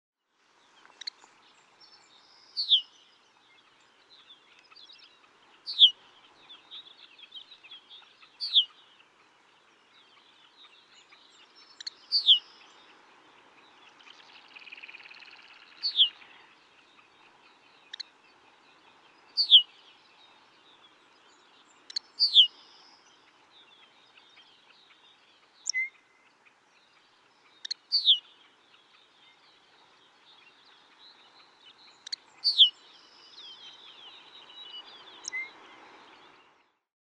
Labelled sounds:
Lapland Longspur (Calcarius lapponicus)
- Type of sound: call
- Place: Barrow, North Slope, Alaska, United States
- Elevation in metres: 0
- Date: 2016-06-12 06:00